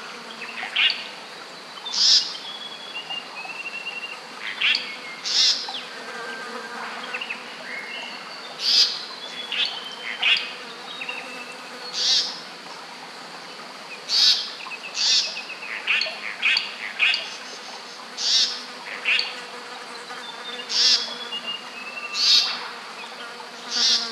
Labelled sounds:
Leaden Flycatcher (Myiagra rubecula)